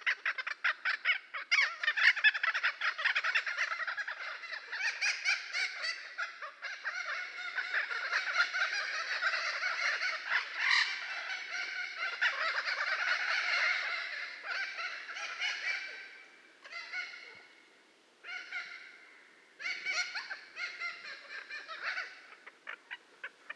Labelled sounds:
Thick-billed Parrot (Rhynchopsitta pachyrhyncha)
- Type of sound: call